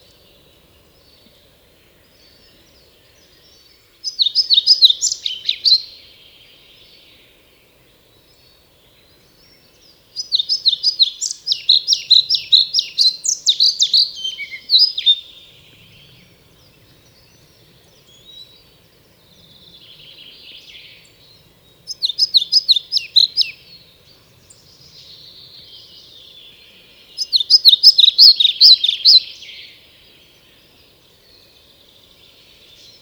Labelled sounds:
European Pied Flycatcher (Ficedula hypoleuca)
- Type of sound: song